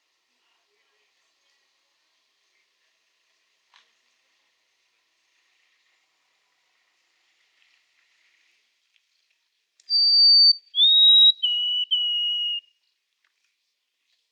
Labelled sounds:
White-throated Sparrow (Zonotrichia albicollis)
- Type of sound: song